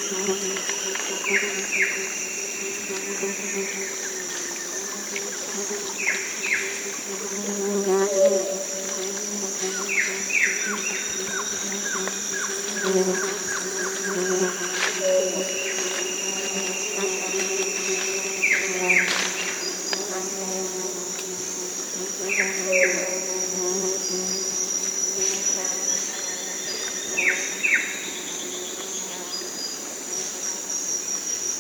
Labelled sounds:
Zigzag Heron (Zebrilus undulatus)
- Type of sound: song